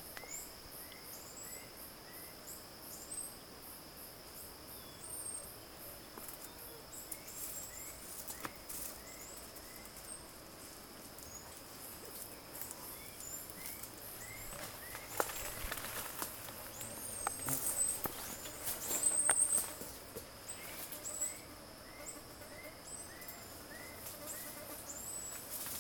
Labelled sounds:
Visayan Rhabdornis (Rhabdornis rabori)
- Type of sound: call